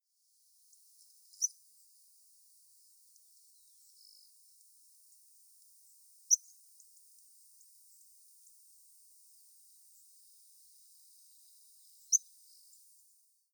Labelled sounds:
White-browed Ground Tyrant (Muscisaxicola albilora)
- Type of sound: call
- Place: San José de Maipo, Cordillera, Región Metropolitana, Chile
- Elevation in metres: 2400
- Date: 2017-11-18 08:00
- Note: A pair of white-browed ground-tyrant sang these calls when were perched over the top of a stone. I have categorized these calls as distractive calls